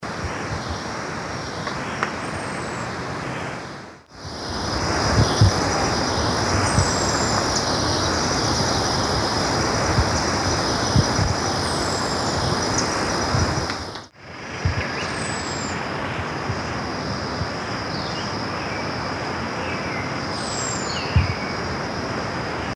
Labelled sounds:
Fiery-throated Fruiteater (Pipreola chlorolepidota)
- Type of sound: call
- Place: Napo: km 3 Narupa-Loreto road, Ecuador
- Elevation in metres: 1260
- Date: 1999-03-05